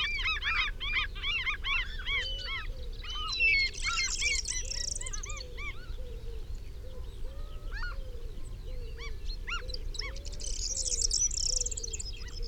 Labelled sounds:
Common Gull (Larus canus)